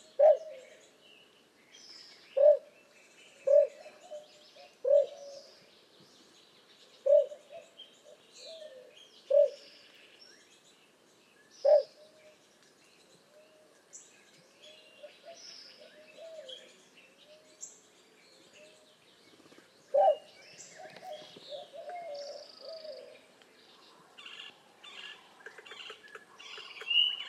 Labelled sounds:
Russet-crowned Motmot (Momotus mexicanus)
- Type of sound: call